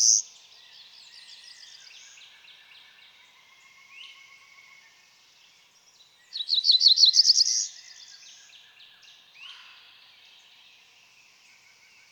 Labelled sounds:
Cerulean Warbler (Setophaga cerulea)